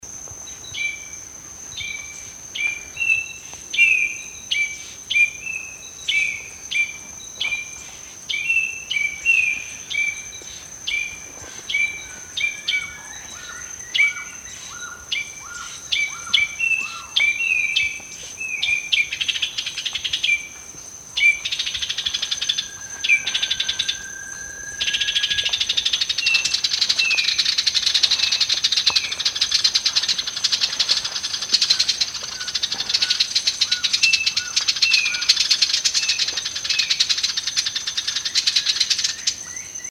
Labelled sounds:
Stripe-throated Wren (Cantorchilus leucopogon)
- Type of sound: alarm call, call
- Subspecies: leucopogon
- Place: Esmeraldas: Canandé, Ecuador
- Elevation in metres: 400
- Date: 2005-10-18 07:15